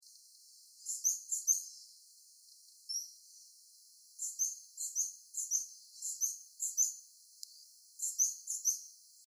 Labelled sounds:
White-bellied Emerald (Chlorestes candida)
- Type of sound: call
- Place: Marqués de Comillas, Chiapas, Mexico
- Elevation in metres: 180
- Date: 2016-03-16 07:00